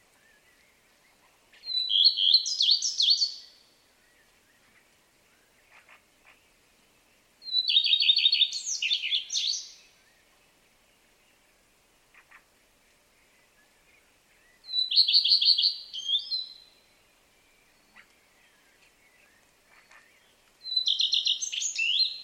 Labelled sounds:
Common Redstart (Phoenicurus phoenicurus)
- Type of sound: song